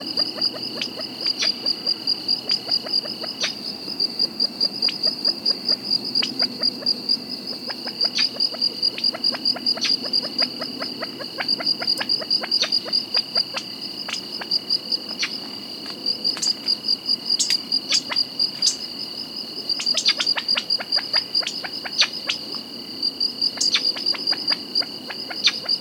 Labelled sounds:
California Quail (Callipepla californica)
- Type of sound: call
- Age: adult
- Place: Rubio Canyon, Altadena, San Gabriel Mountains, Los Angeles County, California, United States
- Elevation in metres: 550
- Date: 2020-08-31 19:35
- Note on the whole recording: Soft calls recorded shortly after sunset in a deep north-south canyon in an area with chaparral. Equipment: Sony PCM-M10 and a Sennheiser ME67. Edits: trimmed and normalized to -3 dB. Distant sounds of cars are also audible in the background